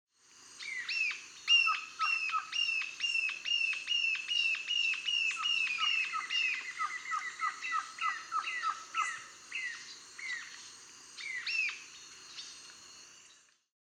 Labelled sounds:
Green-tailed Jacamar (Galbula galbula)
- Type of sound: song
- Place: Colakreek, Para, Suriname
- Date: 2014-03-22 09:00